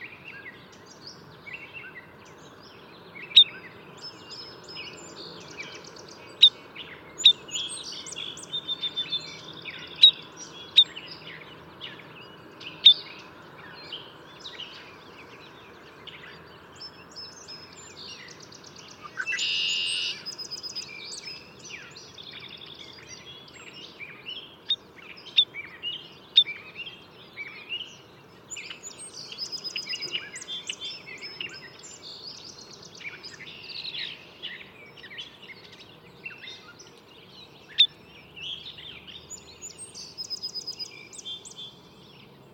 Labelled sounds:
Spotted Sandpiper (Actitis macularius)
- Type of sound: call